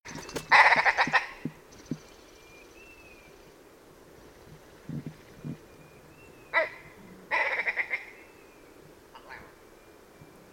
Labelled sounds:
Willow Ptarmigan (Lagopus lagopus)
- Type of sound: alarm call, call, flight call
- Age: adult
- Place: Lierne, Trøndelag, Norway
- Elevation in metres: 600
- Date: 2020-06-09 13:20
- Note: Flushed